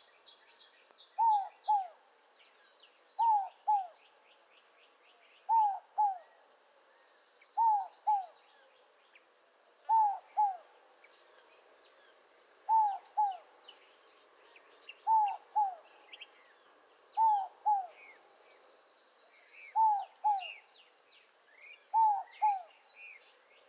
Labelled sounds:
Inca Dove (Columbina inca)
- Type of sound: song